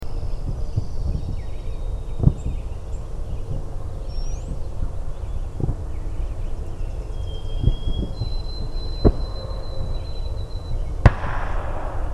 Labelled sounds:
Brown-headed Cowbird (Molothrus ater)
- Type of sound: call
- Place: Wood Buffalo (near Fort McMurray), Division No. 16, Alberta, Canada
- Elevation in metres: 260
- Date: 2013-06-16 05:00